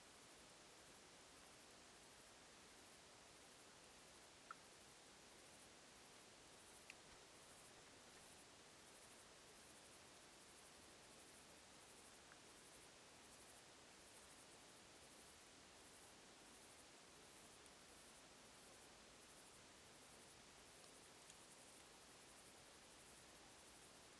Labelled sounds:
European Nightjar (Caprimulgus europaeus)